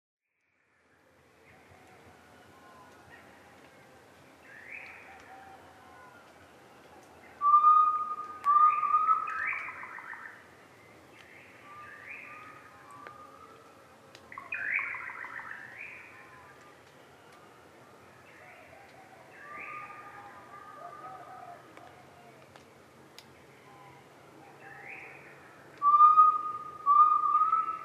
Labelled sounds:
Undulated Tinamou (Crypturellus undulatus)
- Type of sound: song
- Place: Sinop, Mato Grosso, Brazil
- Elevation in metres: 360
- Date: 2016-08-01 06:00